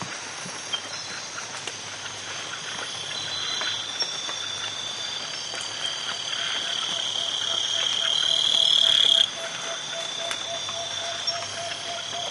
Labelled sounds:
Tawny-bellied Screech Owl (Megascops watsonii)
- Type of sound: song